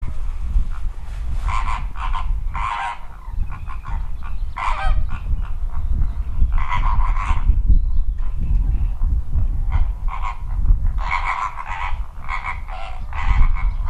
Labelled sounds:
Greater Flamingo (Phoenicopterus roseus)
- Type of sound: call
- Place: dehesa de abajo, puebla del río, sevilla, andalucía, Spain
- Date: 2014-06-25